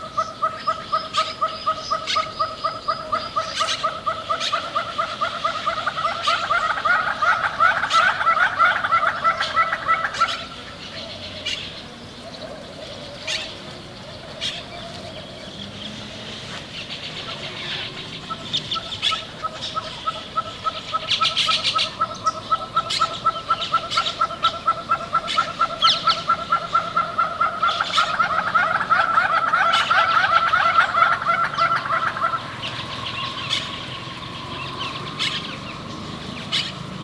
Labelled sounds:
Northern Red-billed Hornbill (Tockus erythrorhynchus)
- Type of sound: song